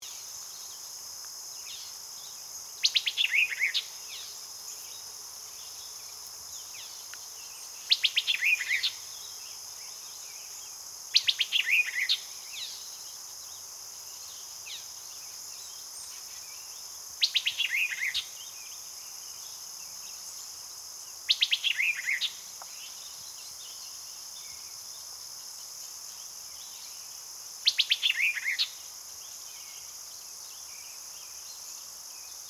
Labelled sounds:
White-eyed Vireo (Vireo griseus)
- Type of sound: song
- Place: Pleasant Creek Wildlife Management Area, Taylor County, West Virginia, United States
- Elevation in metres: 400
- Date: 2023-08-30 08:30